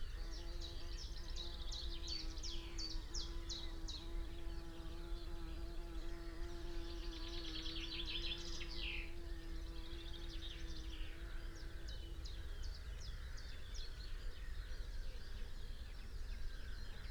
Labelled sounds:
Carrion Crow (Corvus corone)